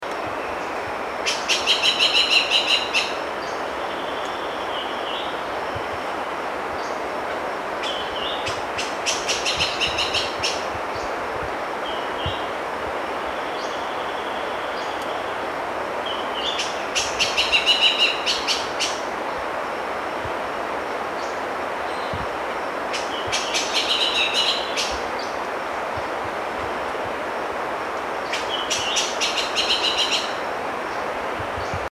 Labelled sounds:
Red-crowned Ant Tanager (Habia rubica)
- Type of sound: call
- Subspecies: rubica
- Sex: male
- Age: adult
- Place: Caraguatatuba, Caraguatatuba, São Paulo, Brazil
- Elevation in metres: 40
- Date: 2020-06-16 08:00